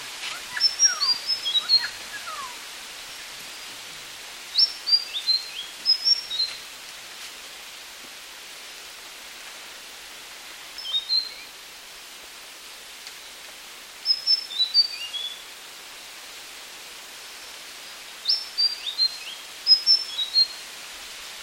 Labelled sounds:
Arafura Fantail (Rhipidura dryas)
- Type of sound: song
- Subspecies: semicollaris
- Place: Pantar Island, near Bagang, Indonesia
- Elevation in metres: 80
- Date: 2014-10-09 11:00